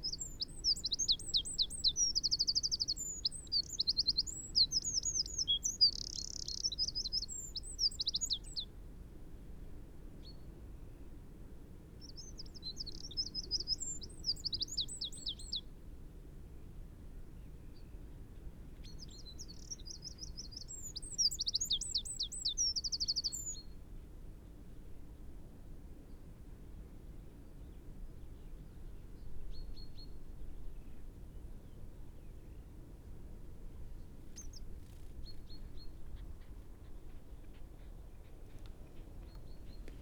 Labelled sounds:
Eurasian Wren (Troglodytes troglodytes)
- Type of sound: song